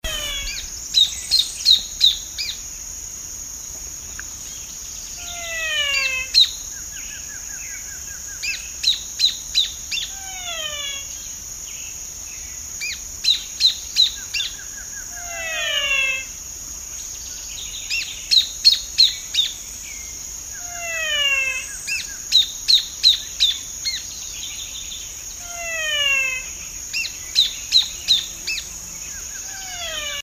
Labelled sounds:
Little Thornbird (Phacellodomus sibilatrix)
- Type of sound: song
- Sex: male
- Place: Parque Nacional Chaco, Chaco, Argentina
- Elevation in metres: 80
- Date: 2016-11-09 09:30
- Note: Song from within a dense shrub in Quebrachal section of wet Chaco forest, about 10ft away. Same bird as XC364296. Amplified with Audacity